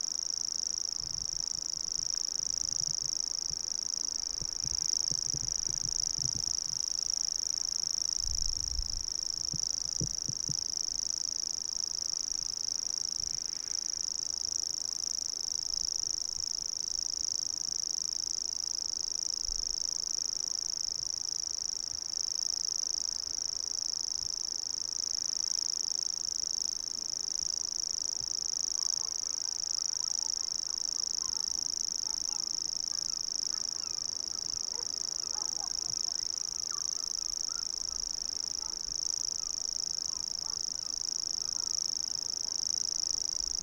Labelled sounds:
Common Grasshopper Warbler (Locustella naevia)
- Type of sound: song